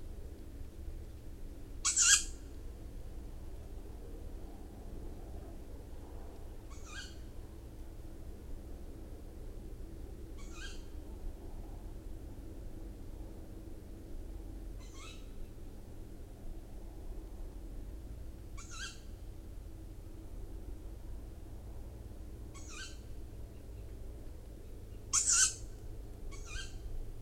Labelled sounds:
Tawny Owl (Strix aluco)
- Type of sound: begging call